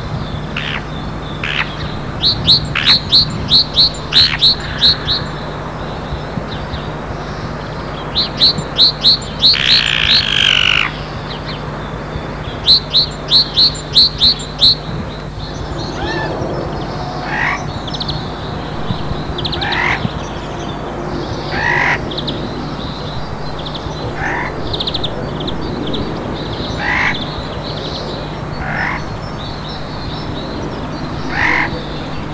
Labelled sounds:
Spotted Nutcracker (Nucifraga caryocatactes)
- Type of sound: song
- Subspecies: macrorhynchos
- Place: Jászberény, Hungary
- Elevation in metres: 90
- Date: 2009-03-09